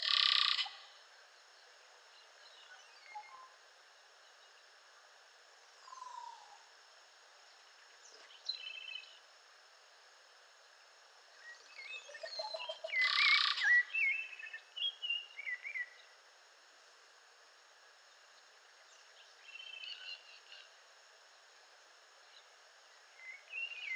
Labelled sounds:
Dusky-green Oropendola (Psarocolius atrovirens)
- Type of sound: song